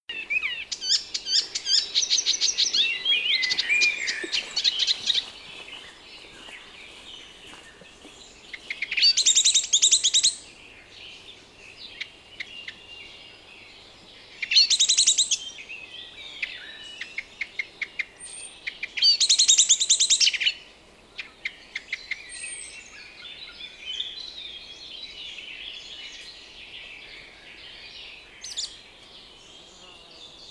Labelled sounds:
Icterine Warbler (Hippolais icterina)
- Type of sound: mimicry/imitation, song
- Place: Mörkö, Södermanland, Sweden
- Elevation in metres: 0
- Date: 2016-05-24 09:00
- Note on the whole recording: Mimicks a Great Spotted Woodpecker immediately followed by an actual Great Spotted Woodpecker drumming (02:40.4). The reverse (a Great Spotted Woodpecker calling, making the Icterine warbler mimick a Great Spotted Woodpecker) can be heard in XC345625. Also mimicks Barn Swallow (Hirundo rustica) 00:28.1, 01:15.3, 07:41.1, Blackbird (Turdus merula) 00:08.2 (warning call and predator warning call), 01:13.6, 06:35.5, Starling (Sturnus vulgaris) 01:59.8, 06:01.9, Common Tern (Sterna hirundo) 02:46.3, Woodcock (Scolopax rusticola) 01:02.4, 07:49.9, Fieldfare (Turdus pilaris) 02:13.1, 06:17.5, Juvenile Tawny owl (Strix aluco) 01:47.2, Jackdaw (Corvus monedula) 01:04.5, 01:07.0, Willow Warbler (Phylloscopus trochilus) 02:10.1